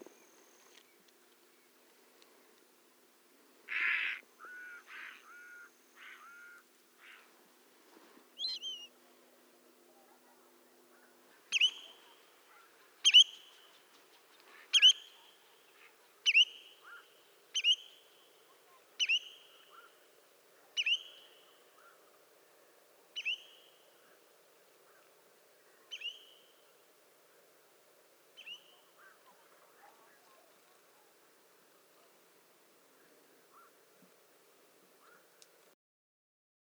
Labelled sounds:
Spotted Redshank (Tringa erythropus)